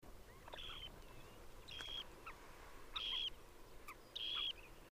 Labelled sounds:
Dunlin (Calidris alpina)
- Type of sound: call
- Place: Delmarva Peninsula (near Chincoteague), Accomack County, Virginia, United States
- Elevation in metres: 0
- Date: 2021-05-07 08:16